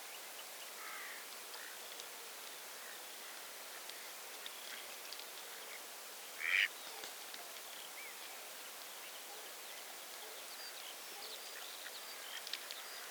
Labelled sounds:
Mallard (Anas platyrhynchos)